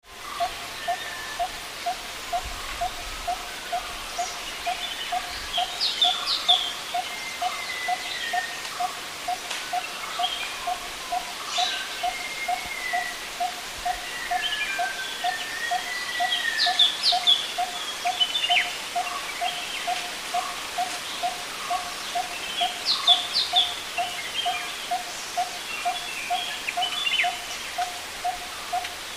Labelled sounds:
Smedskjeggfugl (Megalaima haemacephala)
- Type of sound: song
- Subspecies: indica
- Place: Pothumedu, Munnar, Kerala, India
- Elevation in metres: 1500
- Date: 2006-02-13 10:00